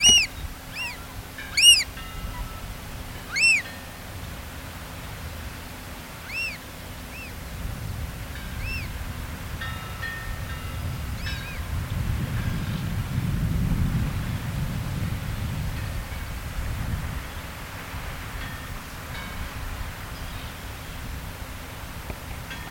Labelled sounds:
American Oystercatcher (Haematopus palliatus)
- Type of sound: song, weew
- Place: Sandy Hook, Monmouth Co., NJ, United States
- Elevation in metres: 0
- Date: 2020-06-05 08:00